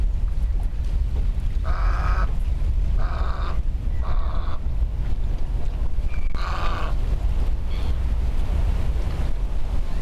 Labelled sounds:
Little Egret (Egretta garzetta)
- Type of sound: alarm call, call
- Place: Mas d'Agon, Camargue, France
- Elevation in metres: 0
- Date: 2023-07-08 10:30